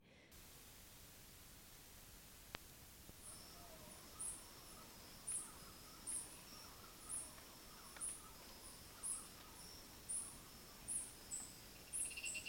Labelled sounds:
Dusky Bush Tanager (Chlorospingus semifuscus)
- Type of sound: call
- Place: Nariño, Ricaurte, Reserva Natural La Planada, Al sur de Ricaurte, Colombia
- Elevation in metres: 1800
- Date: 1992-06-04